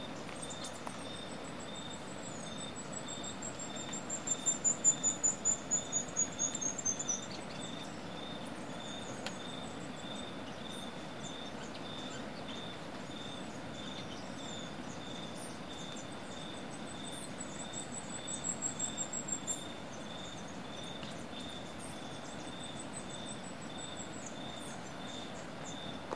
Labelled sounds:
Indigo Flowerpiercer (Diglossa indigotica)
- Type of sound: song
- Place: El Carmen de Atrato, Chocó, Colombia
- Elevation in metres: 1900
- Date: 2018-06-13 16:45